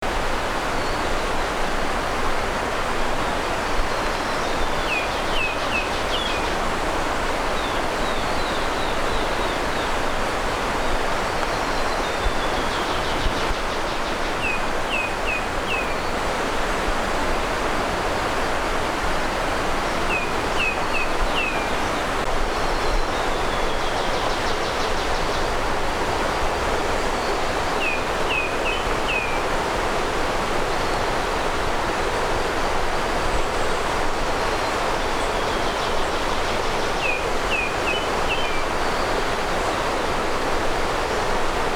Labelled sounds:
White-winged Becard (Pachyramphus polychopterus)
- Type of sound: song
- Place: Pacto, Distrito Metropolitano de Quito, Pichincha, Ecuador
- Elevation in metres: 1400
- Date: 2020-06-06 06:29